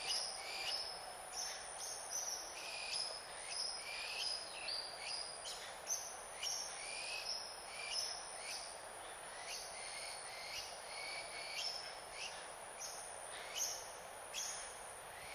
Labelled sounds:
Rufous Babbler (Argya subrufa)
- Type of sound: call